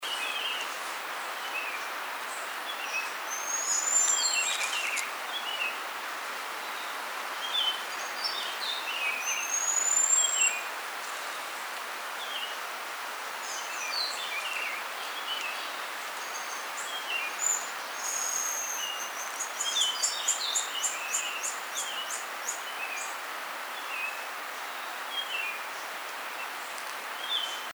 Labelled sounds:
Black-streaked Puffbird (Malacoptila fulvogularis)
- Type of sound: call, song
- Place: Parque Nacional Podocarpus, sector Rio Bombuscaro, Zamora-Chinchipe, Ecuador
- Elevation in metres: 1050
- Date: 2004-01-22 08:30
- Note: Response to playback from a bird on a steep hillside between 1-7m up. The more complex vocalizations were agitated response to playback